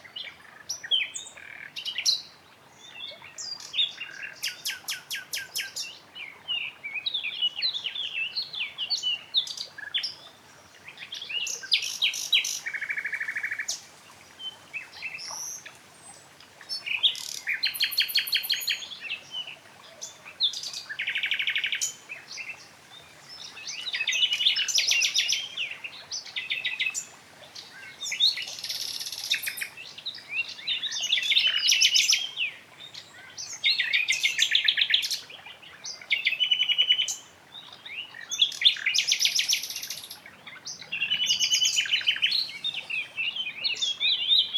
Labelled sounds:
Common Nightingale (Luscinia megarhynchos)
- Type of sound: song